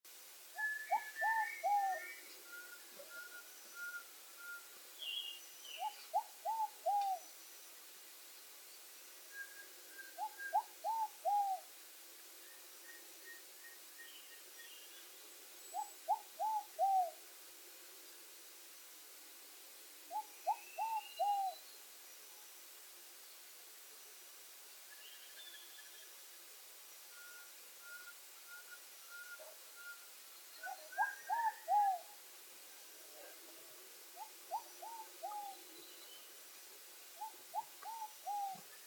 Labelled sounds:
Ruddy Pigeon (Patagioenas subvinacea)
- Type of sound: song
- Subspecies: ogilviegranti
- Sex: male
- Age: adult
- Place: Chalalán Lodge, Parque Nacional Madidi, La Paz, Bolivia
- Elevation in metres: 360
- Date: 2023-11-01 06:11
- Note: not seen; from the canopy